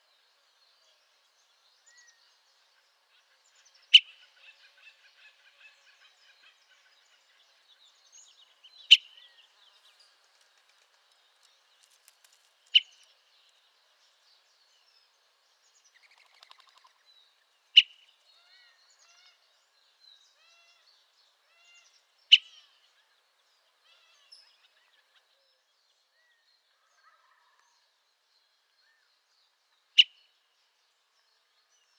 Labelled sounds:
Curve-billed Thrasher (Toxostoma curvirostre)
- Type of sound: begging call